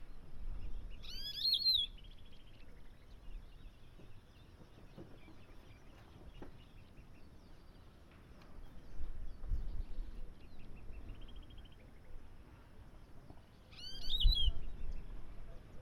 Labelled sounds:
Southern Grosbeak-Canary (Crithagra buchanani)
- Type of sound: song
- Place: Satao Elerai, Kajiado County, Kenya
- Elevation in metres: 1500
- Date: 2017-12-24 18:00